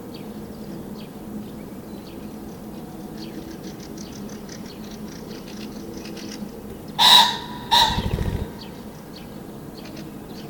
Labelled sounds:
Common Pheasant (Phasianus colchicus)
- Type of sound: song